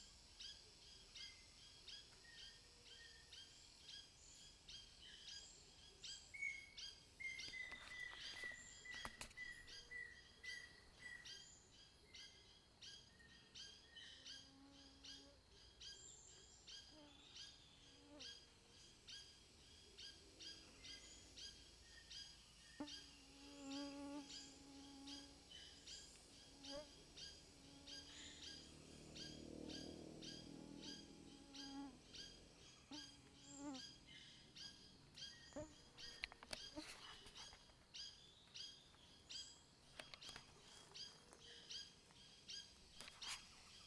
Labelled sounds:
Green Hermit (Phaethornis guy)
- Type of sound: call